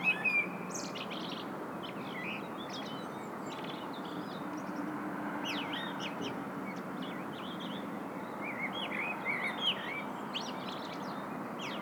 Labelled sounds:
Common Blackbird (Turdus merula)